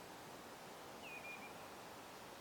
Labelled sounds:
Common Redshank (Tringa totanus)
- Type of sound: nocturnal flight call
- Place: Great Britain (near Allesley), West Midlands, England, United Kingdom
- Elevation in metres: 100
- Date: 2021-08-02 02:46
- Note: Recording was made from my garden in a semi-rural/suburban area on the outskirts of Coventry UK. The area borders farmland and is well wooded. Date 02/08/21, time 02:46. Weather conditions, 47% cloud, 13ºC, wind direction:E wind speed:5 km/h, excellent. No modification to recording